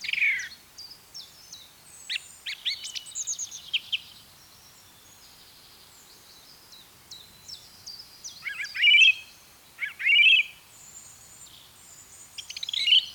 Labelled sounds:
Song Thrush (Turdus philomelos)
- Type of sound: song